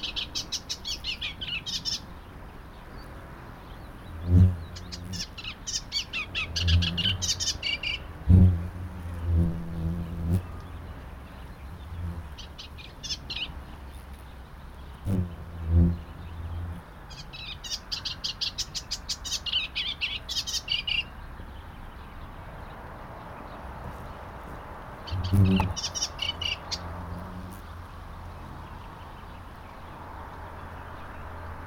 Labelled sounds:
Eastern Olivaceous Warbler (Iduna pallida)
- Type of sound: song